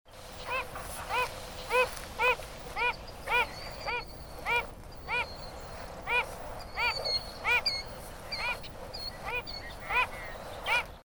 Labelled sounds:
Wilson's Phalarope (Phalaropus tricolor)
- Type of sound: call
- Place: Port Susan Bay, Snohomish County, WA, United States
- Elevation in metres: 3
- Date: 2009-06-25 20:15
- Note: Recorded in very heavy winds. Calls from male